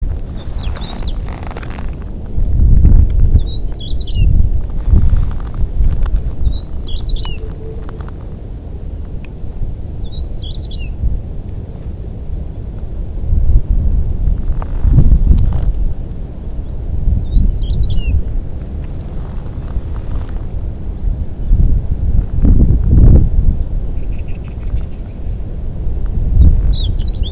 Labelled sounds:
Stejneger's Stonechat (Saxicola stejnegeri)
- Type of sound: call, song
- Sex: male
- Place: Yasnoye, gorod Artem, Primorskiy kray, Russian Federation
- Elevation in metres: 20
- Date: 2015-04-21 12:00